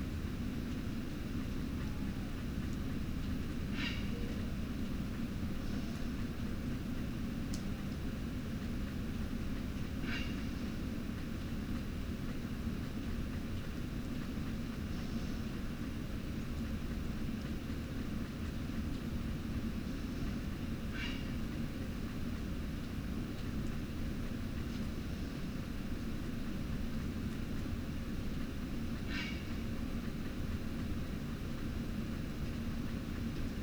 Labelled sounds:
Purple Heron (Ardea purpurea)
- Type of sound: nocturnal flight call